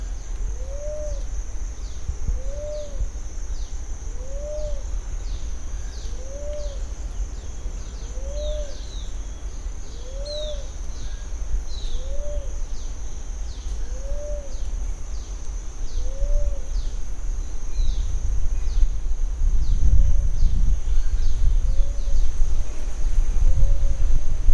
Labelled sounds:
Little Cuckoo-Dove (Macropygia ruficeps)
- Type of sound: song
- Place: Matawai La Pawu, East Sumba Regency, East Nusa Tenggara, Indonesia
- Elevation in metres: 900
- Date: 2014-08-03 15:24
- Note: These birds are currently subsumed under Little Cuckoo-dove but this bird is considered a seperate, yet undescribed species (Eucalypt Cuckoo-dove) by Eaton et all - Birds of the Indonesian Archipelago (2016). Occurs on Sumba, Timor, Alor and Pantar and presumably also Wetar. Vocally very different from Little Cuckoo-dove